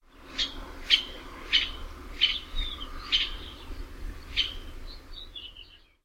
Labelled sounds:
Syrian Woodpecker (Dendrocopos syriacus)
- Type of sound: call
- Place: Evkafçiftliği, Silifke, Mersin Province, Turkey
- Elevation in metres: 260
- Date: 2007-05-22 07:00